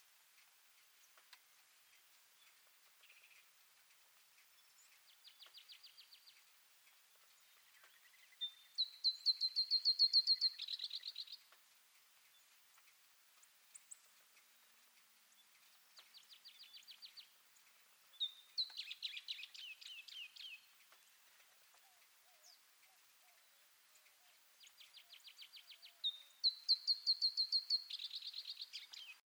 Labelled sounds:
Abert's Towhee (Melozone aberti)
- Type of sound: song